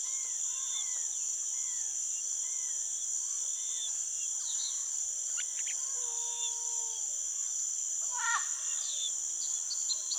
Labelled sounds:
Yellow-headed Amazon (Amazona oratrix)